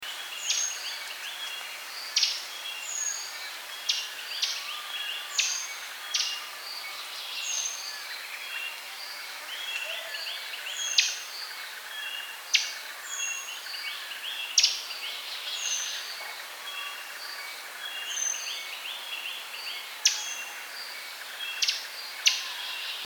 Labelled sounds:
Forest Double-collared Sunbird (Cinnyris fuelleborni)
- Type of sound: call
- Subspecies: fuelleborni
- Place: Iringa, Iringa Region, Tanzania
- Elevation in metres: 1900
- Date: 2017-10-03 09:17